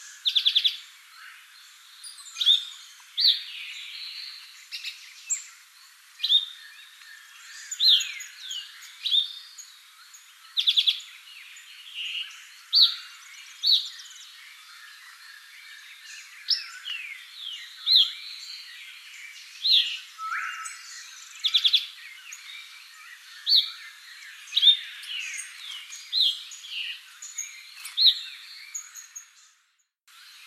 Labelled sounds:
Thick-billed Euphonia (Euphonia laniirostris)
- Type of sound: call
- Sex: male
- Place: Jorupe reserve, east of Macará, Loja, Ecuador
- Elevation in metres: 700
- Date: 2015-01-19 10:00
- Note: different call types